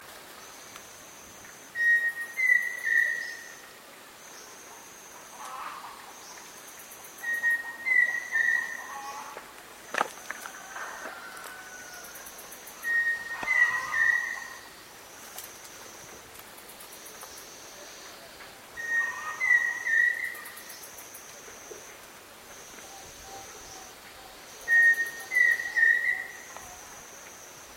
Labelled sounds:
Pheasant Cuckoo (Dromococcyx phasianellus)
- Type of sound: song
- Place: Along hellish road between Bellavista and Plataforma, San Martin, Peru
- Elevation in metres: 900
- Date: 2014-09-03 13:00
- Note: 50 meters from the houses in Miraflores, km 35 from Bellavista in secondary habitat with coffee plantations